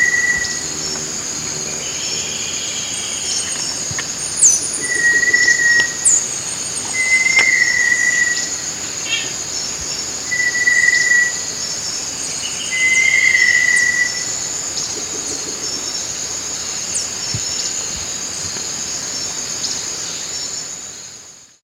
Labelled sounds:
Little Tinamou (Crypturellus soui)
- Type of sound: song